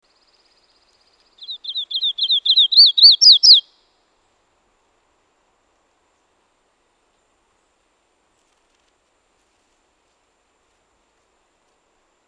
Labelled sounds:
Bahama Warbler (Setophaga flavescens)
- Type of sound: song
- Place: Lucayan Estates, West Grand Bahama, Bahamas
- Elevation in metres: 10
- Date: 2016-05-16 19:00
- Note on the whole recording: songs from a bird moving high (mostly along the trunks) of tall pine trees in open pine forest